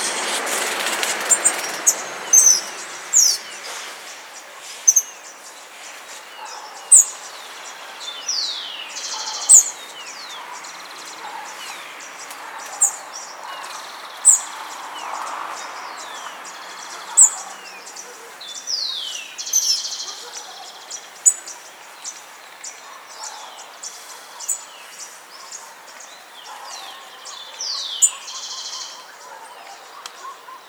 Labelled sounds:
Scrub Tanager (Stilpnia vitriolina)
- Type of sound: call, flight call
- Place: Puembo, Distrito Metropolitano de Quito, Pichincha, Ecuador
- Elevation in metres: 2500
- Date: 2016-02-13 07:00
- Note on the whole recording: Natural calls while perched and in flight from three birds (one male and two female-plumaged) between 1.5-4m up in ornamental fruiting tree on hotel grounds